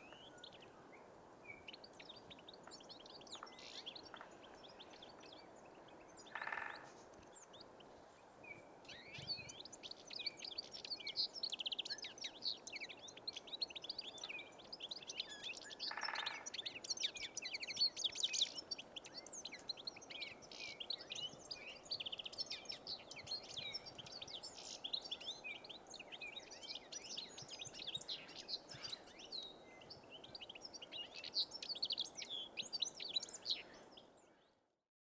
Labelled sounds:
European Goldfinch (Carduelis carduelis)
- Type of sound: song